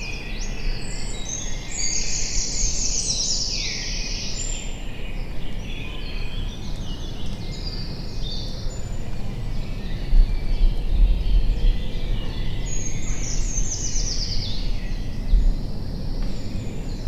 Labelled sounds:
Eurasian Treecreeper (Certhia familiaris)